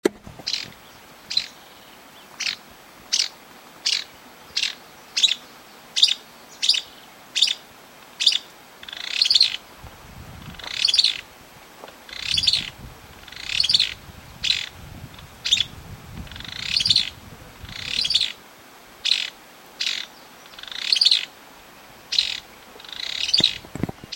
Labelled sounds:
Tawny-crowned Pygmy Tyrant (Euscarthmus meloryphus)
- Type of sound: song
- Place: 5km south of Palmeiras, BA, Brazil
- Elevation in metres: 800
- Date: 2014-01-20 09:30